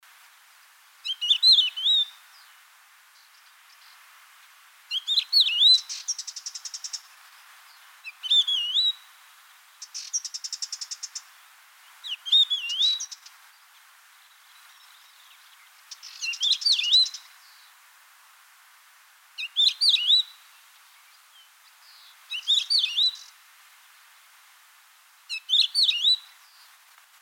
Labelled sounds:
Thekla's Lark (Galerida theklae)
- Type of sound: call
- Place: Pla de Mallorca (near Santa Margalida), Illes Balears, Illes Balears, Spain
- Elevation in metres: 10
- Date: 2016-04-24 07:30